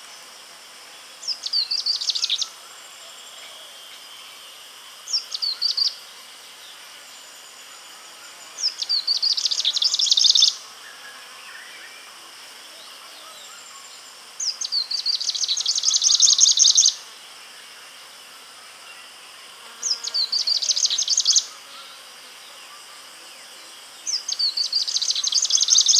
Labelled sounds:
Grey-breasted Prinia (Prinia hodgsonii)
- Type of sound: song